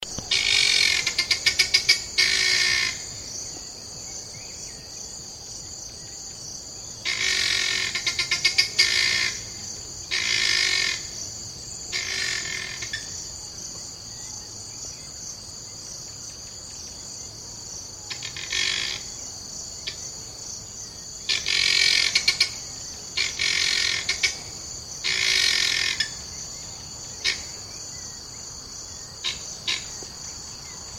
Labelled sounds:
Helmeted Guineafowl (Numida meleagris)
- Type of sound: alarm call, flight call
- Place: Xanadu Farm, Lusaka, Zambia
- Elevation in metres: 1300
- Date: 2012-12-25 17:00
- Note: Same individual bird as per previous recording, but a clearer recording